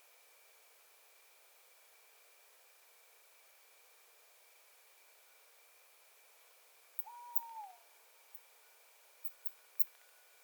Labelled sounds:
Tawny Owl (Strix aluco)
- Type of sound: song